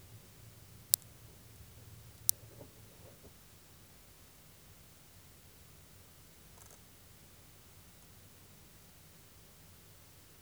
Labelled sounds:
Locusta migratoria
- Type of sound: calling song, rivalry song
- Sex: male
- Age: adult
- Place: from pet shop, Netherlands
- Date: 1993-02-11
- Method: studio recording
- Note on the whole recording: schoppen en fladderen, via mengpan., bijgeluid, 19,5°C